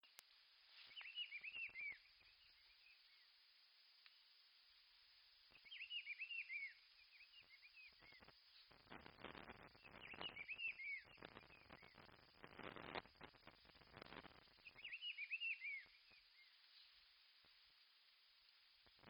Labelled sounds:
Black-billed Peppershrike (Cyclarhis nigrirostris)
- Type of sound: aberrant, song
- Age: adult
- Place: Apia, Apía, Risaralda, Colombia
- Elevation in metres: 2200
- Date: 2020-06-08 11:30